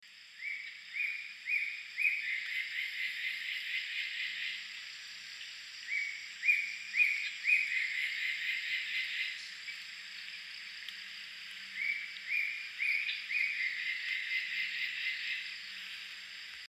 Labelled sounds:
Pearly Antshrike (Megastictus margaritatus)
- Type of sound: song
- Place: Cruce Bocatoma, Mitú, Colombia
- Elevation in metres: 260
- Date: 2021-02-14 10:00